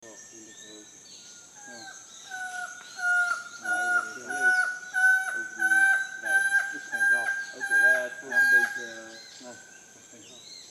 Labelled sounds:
Slaty-backed Forest Falcon (Micrastur mirandollei)
- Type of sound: song
- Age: adult
- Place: Corregimiento de Cristóbal (near Gamboa), Colón, Provincia de Colón, Panama
- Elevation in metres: 40
- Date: 2021-11-25 07:26